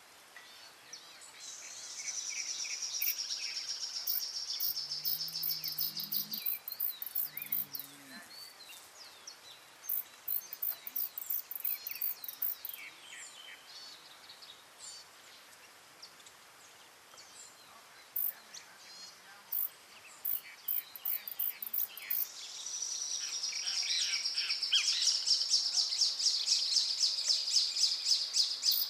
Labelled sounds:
Little Thornbird (Phacellodomus sibilatrix)
- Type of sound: call, song
- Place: Campo Ademar Dri zona eucalipto grande, 7 Km Sur de Federación, Federación, Entre Ríos, Argentina
- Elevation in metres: 37
- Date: 2011-12-29 18:39
- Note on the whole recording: Varios cantos de un grupo de individuos en proximidad a un nido, durante un lapso de 20 minutos